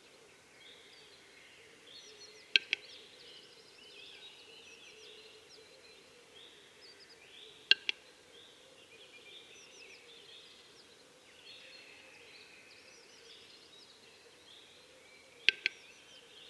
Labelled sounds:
Western Capercaillie (Tetrao urogallus)
- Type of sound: song